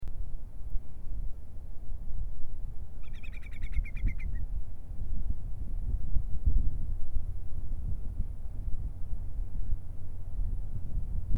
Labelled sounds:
Eurasian Whimbrel (Numenius phaeopus)
- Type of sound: call
- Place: Maputo, Cidade de Maputo, Mozambique
- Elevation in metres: 0
- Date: 2017-09-03 10:00
- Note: Call note of bird on the ground being approached by a fisherman